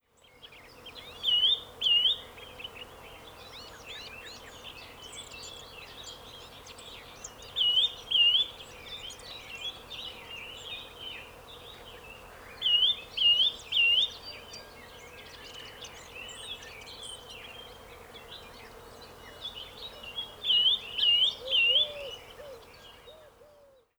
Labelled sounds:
Eurasian Nuthatch (Sitta europaea)
- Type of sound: song
- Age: adult
- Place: La Ramajería (near Barruecopardo), Salamanca, Castilla y León, Spain
- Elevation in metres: 700
- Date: 2023-03-27 19:00